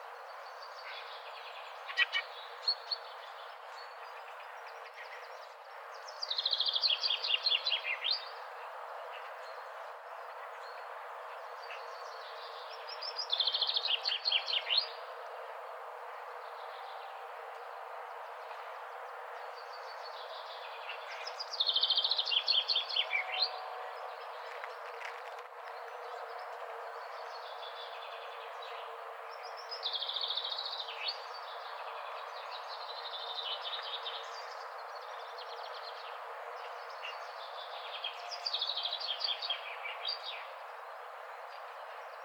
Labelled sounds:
Common Chaffinch (Fringilla coelebs)
- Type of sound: song